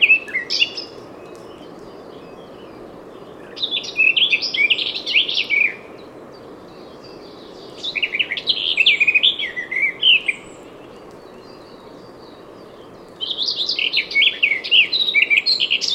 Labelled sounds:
Garden Warbler (Sylvia borin)
- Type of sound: song